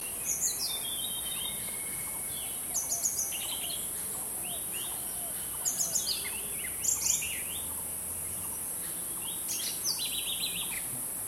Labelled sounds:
Blue-throated Blue Flycatcher (Cyornis rubeculoides)
- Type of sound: song
- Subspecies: dialilaemus
- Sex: male
- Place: Bazarghat F.V., Karimganj, Assam, India
- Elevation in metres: 50
- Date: 2016-03-13 07:00
- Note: This bird had a clear orange notch in the blue of the throat as seen in C. rubeculoides dialilaemus. I had photographed a male C. rubeculoides rubeculoides (without an orange notch) about 1 km from the location of the present observation in March 2013